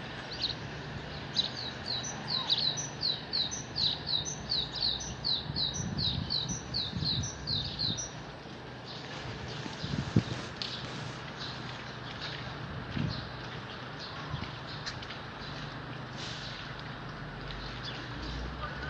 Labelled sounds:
Great Tit (Parus major)
- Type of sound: song